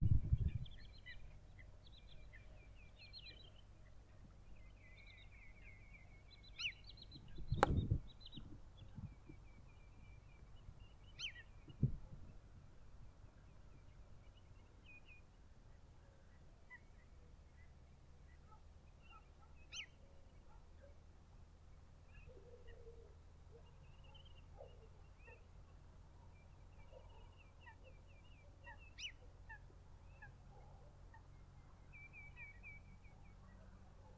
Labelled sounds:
Marsh Sandpiper (Tringa stagnatilis)
- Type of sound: flight call
- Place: Gmina Koniecpol (near Okołowice), częstochowski, Silesian Voivodeship, Poland
- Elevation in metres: 220
- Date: 2022-04-28 15:30